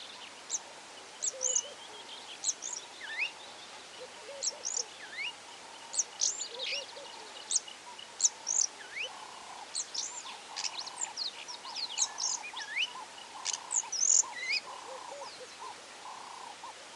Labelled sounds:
Fiscal Flycatcher (Melaenornis silens)
- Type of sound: song